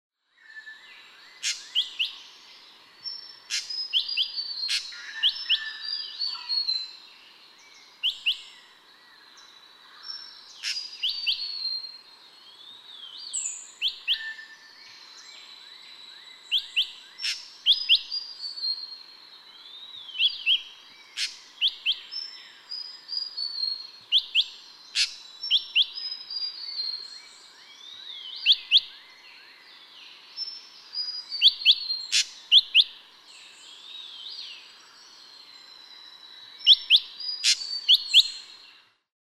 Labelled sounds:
Ashy Drongo (Dicrurus leucophaeus)
- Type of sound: song
- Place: Mount Kinabalu lower slopes, Sabah, Borneo, Malaysia
- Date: 2017-02-05 06:15